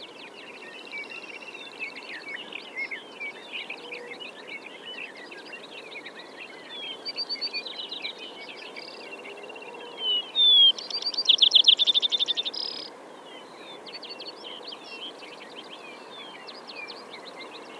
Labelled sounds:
Vesper Sparrow (Pooecetes gramineus)
- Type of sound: song